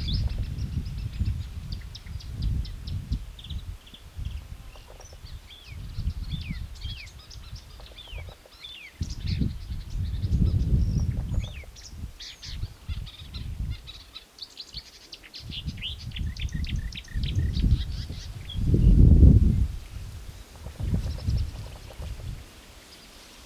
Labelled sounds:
Marsh Warbler (Acrocephalus palustris)
- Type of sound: song